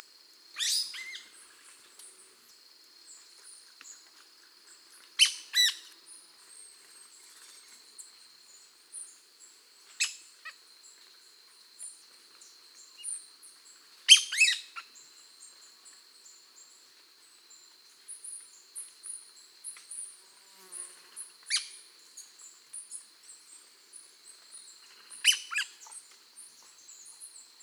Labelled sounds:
Scimitar-winged Piha (Lipaugus uropygialis)
- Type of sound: call, subsong
- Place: Sacramento Alto, La Paz, BO, Bolivia
- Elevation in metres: 2500
- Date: 2023-12-26 13:20
- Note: We are not 100% sure the sound came from the bird we saw. We used 40335 from Daniel Lane to playback